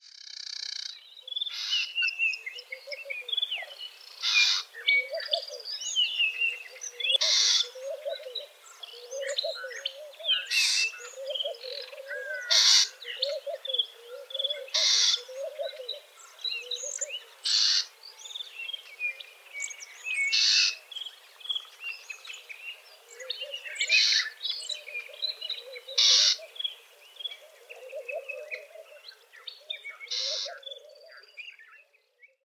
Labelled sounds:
Common Whitethroat (Curruca communis)
- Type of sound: alarm call
- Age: adult
- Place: City of Matlosana (near Klerksdorp), Southern DC, North West, South Africa
- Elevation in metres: 1400
- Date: 2022-02-26 06:00
- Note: Well wooded kloof along steep hillside